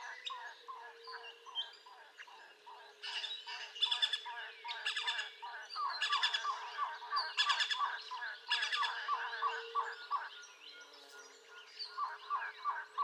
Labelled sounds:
Golden-cheeked Woodpecker (Melanerpes chrysogenys)